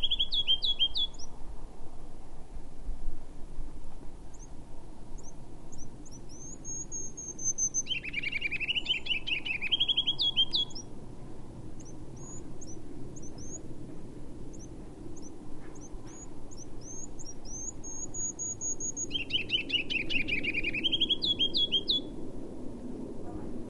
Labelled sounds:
Ruby-crowned Kinglet (Corthylio calendula)
- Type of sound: song